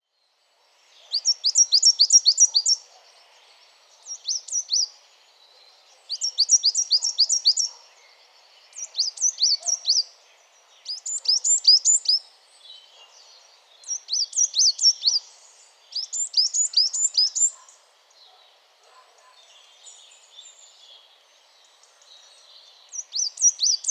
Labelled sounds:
Coal Tit (Periparus ater)
- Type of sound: song
- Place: Xinzo, Brión, A Coruña, Galicia, Spain
- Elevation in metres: 100
- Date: 2024-02-01 18:30